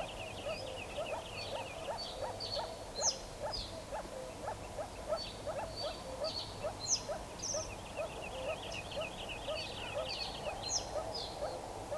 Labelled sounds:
Common Reed Bunting (Emberiza schoeniclus)
- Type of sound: song